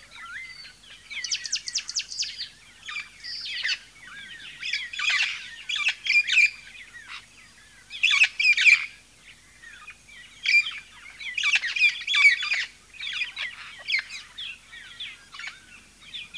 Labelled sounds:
Red-lored Amazon (Amazona autumnalis)
- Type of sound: call